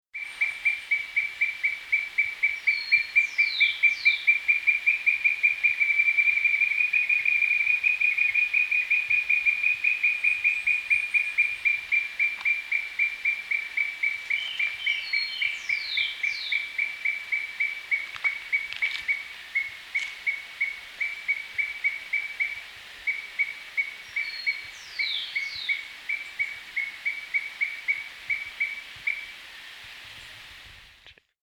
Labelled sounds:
Tyrannine Woodcreeper (Dendrocincla tyrannina)
- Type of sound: song
- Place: R.N. Rio Blanco, Caldas, Colombia
- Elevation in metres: 2600
- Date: 2009-12-30 08:30